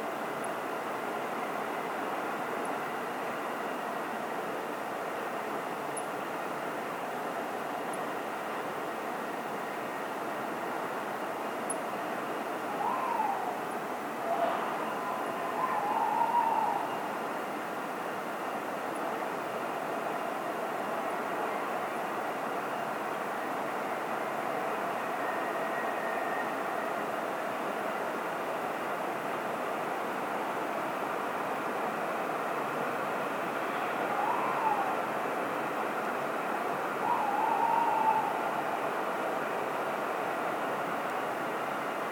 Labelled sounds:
Tawny Owl (Strix aluco)
- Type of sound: song